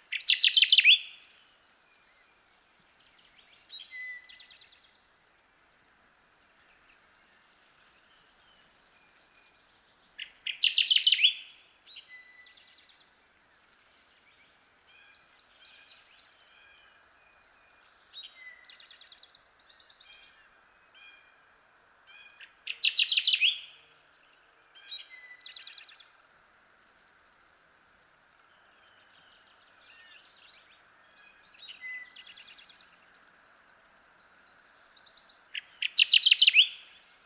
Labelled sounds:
Kirtland's Warbler (Setophaga kirtlandii)
- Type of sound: song